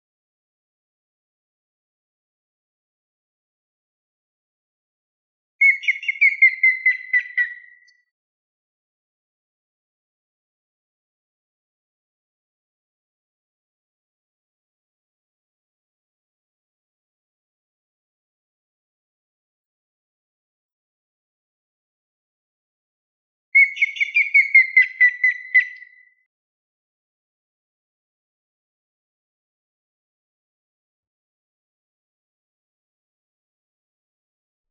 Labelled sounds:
Grey-headed Woodpecker (Picus canus)
- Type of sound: song